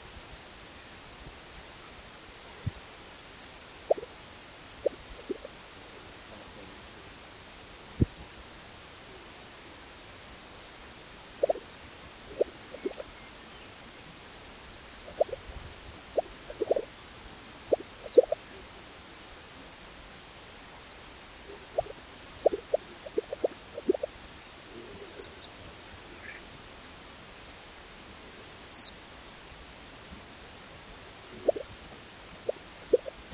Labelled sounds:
Gunnison Grouse (Centrocercus minimus)
- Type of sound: song